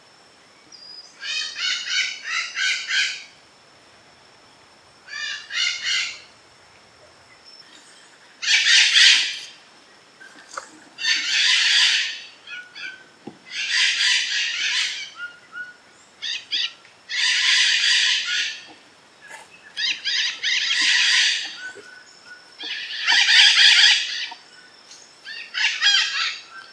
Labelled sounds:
Red-shouldered Macaw (Diopsittaca nobilis)
- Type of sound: song
- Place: Sinop, Cascalheiras - Mato Grosso, Brazil
- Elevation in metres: 340
- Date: 2022-09-19 9:20